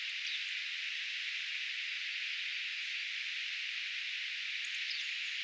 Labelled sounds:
Richard's Pipit (Anthus richardi)
- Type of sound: call
- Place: Baikal Ringing Station, Tankhoy, Irkutsk, Russian Federation
- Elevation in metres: 440
- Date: 2018-05-18 05:41